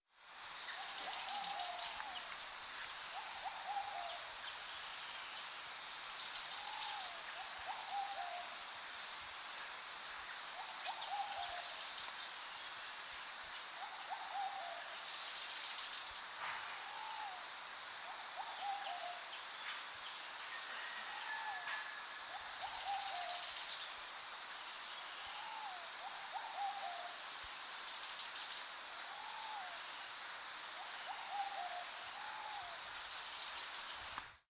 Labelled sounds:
Streaked Xenops (Xenops rutilans)
- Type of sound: song
- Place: Abra Patricia road, San Martín, Peru
- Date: 2007-12-31 11:20
- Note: ID certainty 100%. (Archiv. tape 524 side A track 32 seq. A)